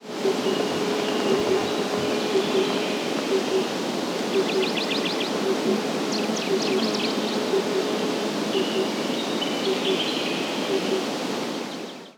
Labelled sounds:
Oriental Cuckoo (Cuculus optatus)
- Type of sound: song
- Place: 乌尔旗汗东北(NE Wuerqihan), China
- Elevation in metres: 750
- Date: 2023-07-16 08:11